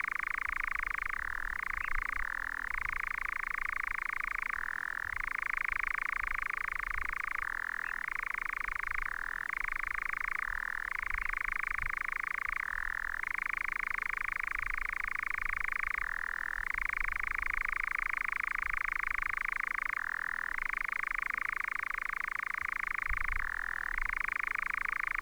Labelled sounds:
European Nightjar (Caprimulgus europaeus)
- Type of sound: song